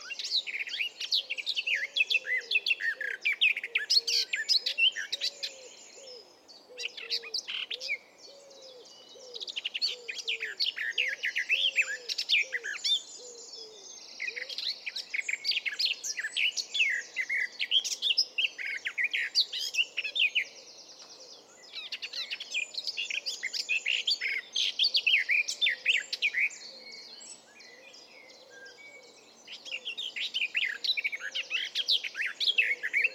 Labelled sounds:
Garden Warbler (Sylvia borin)
- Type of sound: song